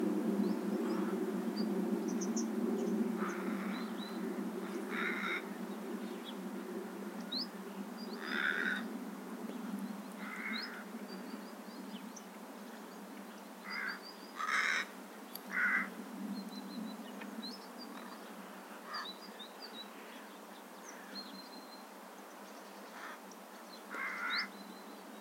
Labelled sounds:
Rook (Corvus frugilegus)
- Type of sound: call
- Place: Bobingen / Schwettinger -in Bayern, Germany
- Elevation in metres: 516
- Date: 2018-09-30